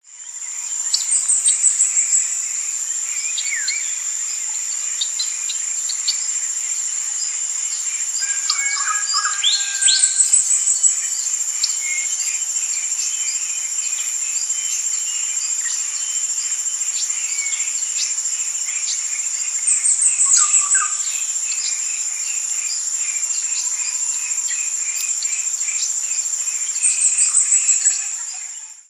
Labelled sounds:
Dusky Munia (Lonchura fuscans)
- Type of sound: call
- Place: Semenggoh Nature Reserve, Bahagian Kuching, Sarawak, Malaysia
- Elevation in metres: 40
- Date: 2011-10-02 09:00